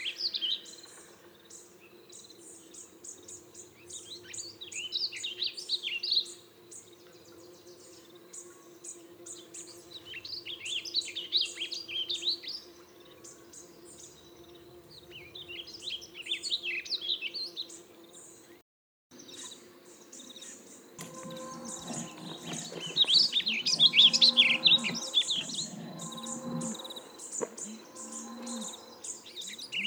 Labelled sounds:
Warbling Vireo (Vireo gilvus)
- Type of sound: song